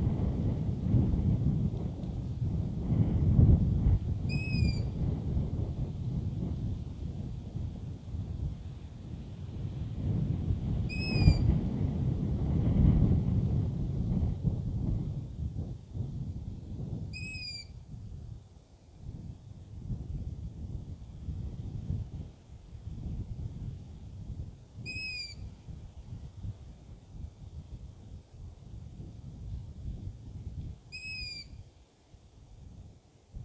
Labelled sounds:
Long-eared Owl (Asio otus)
- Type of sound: call